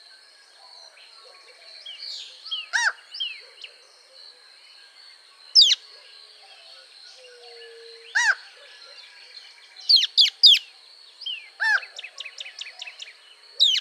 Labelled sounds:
Sinaloa Crow (Corvus sinaloae)
- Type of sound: call